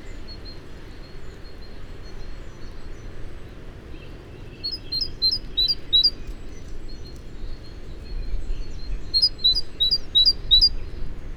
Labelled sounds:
Great Tit (Parus major)
- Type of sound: call